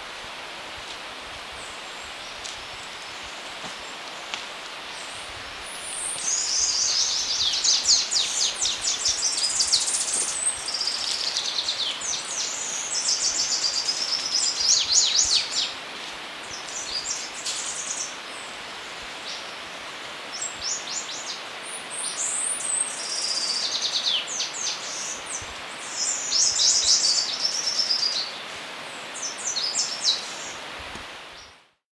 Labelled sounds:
Yellow-headed Brushfinch (Atlapetes flaviceps)
- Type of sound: song